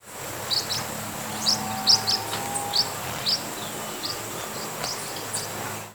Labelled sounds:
Spectacled Parrotlet (Forpus conspicillatus)
- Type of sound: call
- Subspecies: conspicillatus
- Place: Vereda El cobre, El Peñón, Cundinamarca, Colombia
- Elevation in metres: 1500
- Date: 2021-05-08 13:52